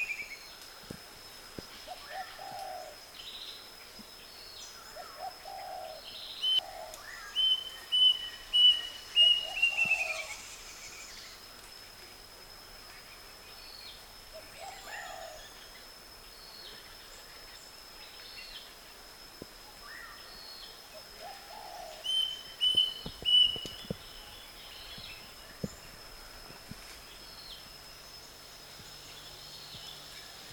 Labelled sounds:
Plaintive Cuckoo (Cacomantis merulinus)
- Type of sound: song